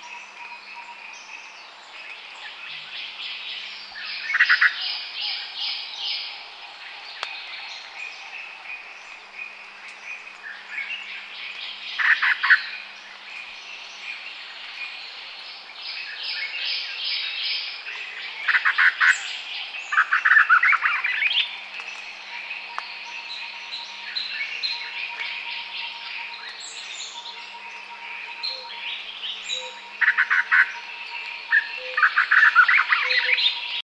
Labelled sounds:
Little Greenbul (Eurillas virens)
- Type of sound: song